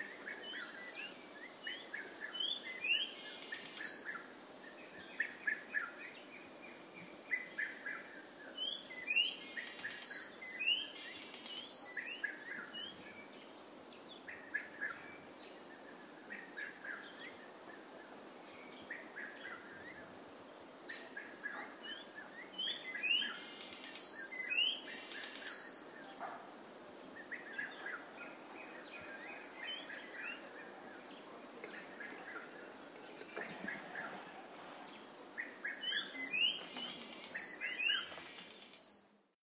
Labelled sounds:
Dark-backed Weaver (Ploceus bicolor)
- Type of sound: song